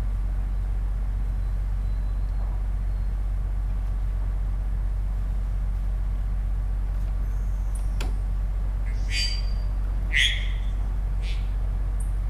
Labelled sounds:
Three-wattled Bellbird (Procnias tricarunculatus)
- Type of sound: song
- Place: Bocas del Toro, Bocas del Toro, Bocas del Toro, Panama
- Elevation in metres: 20
- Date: 2012-08-09 10:30
- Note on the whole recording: A male lek display, on a big tree. During the record, a feme arrived and then the male directed the song (its head) to the feme. This bird take many volumen of air, and "sings" almost ventriloquist, when finish a note, it moved the head shaking its wattleds. Background a Black-cheeked woodpecker, and Bananaquit, also a Dog